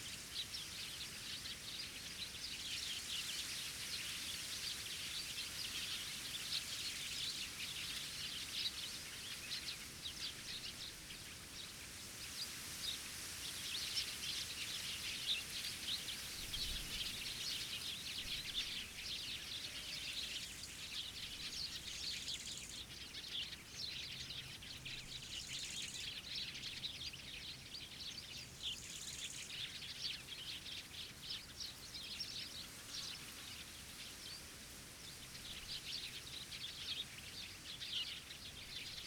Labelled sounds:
Eurasian Tree Sparrow (Passer montanus)
- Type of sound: call